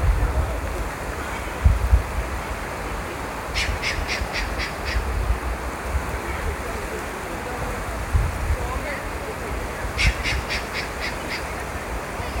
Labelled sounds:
Stork-billed Kingfisher (Pelargopsis capensis)
- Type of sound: alarm call